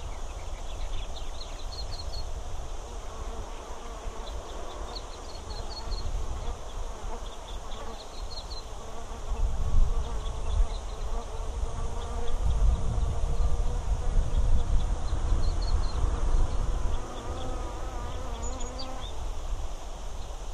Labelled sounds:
Red Crossbill (Loxia curvirostra)